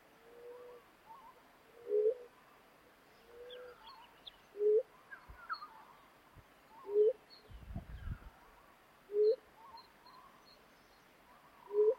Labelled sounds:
Wetar Ground Dove (Pampusana hoedtii)
- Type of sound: song